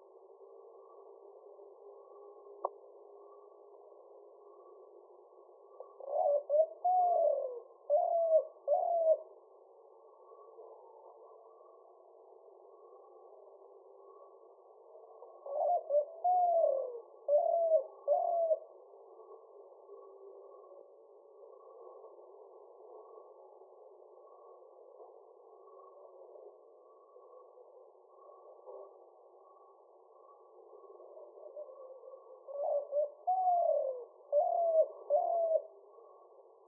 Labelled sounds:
Spotted Dove (Spilopelia chinensis)